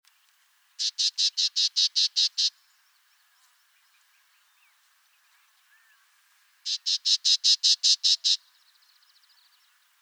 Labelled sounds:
Black-tailed Gnatcatcher (Polioptila melanura)
- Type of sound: song
- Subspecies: lucida
- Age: adult
- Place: Silver Creek, Perilla Mountains, Cochise County, Arizona, United States
- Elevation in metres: 1300
- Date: 2020-04-30 09:17
- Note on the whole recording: initially singing while foraging 1-2 m up inside a small mesquite, then from exposed perches on top of a little-leaf sumac, 2 m up, taking off at the end